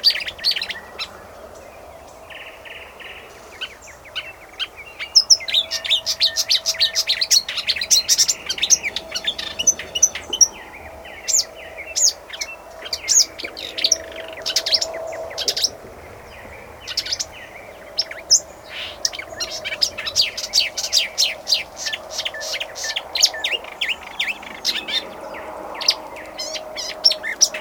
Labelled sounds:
Marsh Warbler (Acrocephalus palustris)
- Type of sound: song